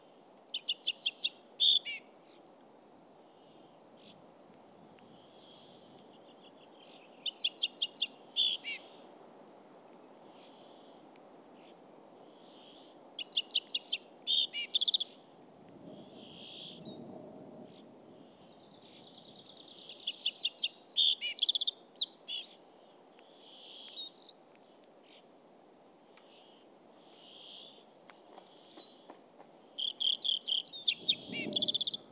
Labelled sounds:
Little Bunting (Emberiza pusilla)
- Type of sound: call, song
- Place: Gorod Karpinsk, Sverdlovskaya oblast', Russian Federation
- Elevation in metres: 700
- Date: 2018-06-12 12:00